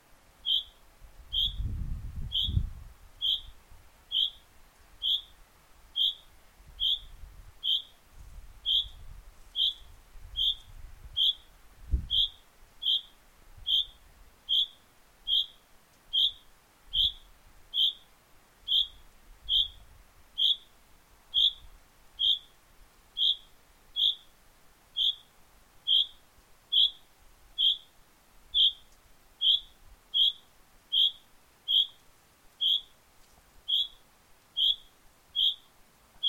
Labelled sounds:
Common Chaffinch (Fringilla coelebs)
- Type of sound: call
- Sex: male
- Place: Gimillan, Cogne, Valle d'Aosta, Italy
- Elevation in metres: 1800
- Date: 2013-04-19 16:30